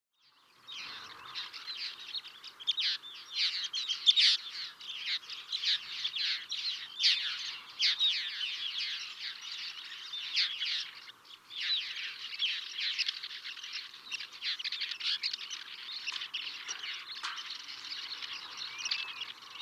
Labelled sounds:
South African Cliff Swallow (Petrochelidon spilodera)
- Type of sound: call
- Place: NE of Calvinia, Northern Cape, South Africa
- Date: 2017-09-20 08:00
- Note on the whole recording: Calls of a large group around a bridge nesting colony